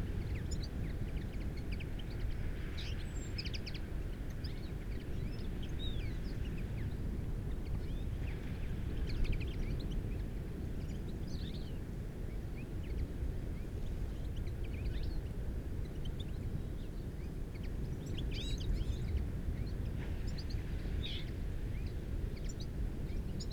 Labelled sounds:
European Goldfinch (Carduelis carduelis)